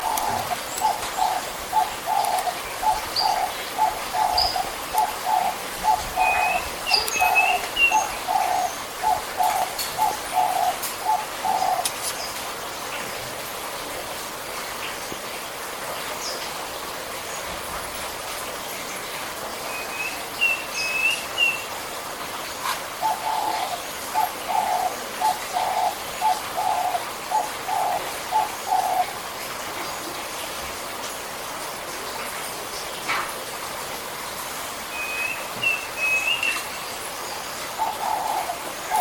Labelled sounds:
Klaas's Cuckoo (Chrysococcyx klaas)
- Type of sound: call
- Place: Naiberi River Camp, Kenya
- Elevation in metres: 2280
- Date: 2010-09-05 09:21